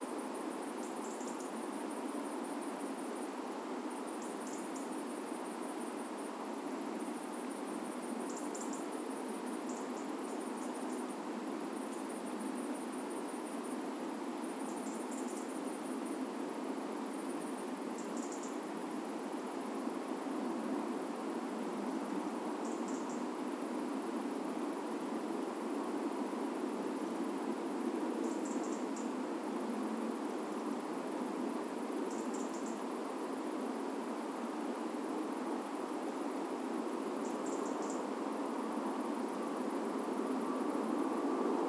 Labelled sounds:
European Robin (Erithacus rubecula)
- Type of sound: call
- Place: Augsburg, Siebentischwald, Mondschein Geräumt, Germany
- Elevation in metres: 500
- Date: 2014-08-19 21:00
- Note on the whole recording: in mixed forest - sound was trapped ...probably same bird as XC192196